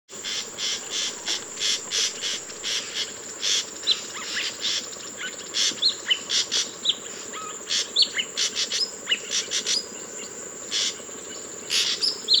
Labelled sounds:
Ashy Drongo (Dicrurus leucophaeus)
- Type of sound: call
- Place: Cat Tien National Park, Cochinchina, Vietnam
- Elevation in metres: 70
- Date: 2012-12-31 16:54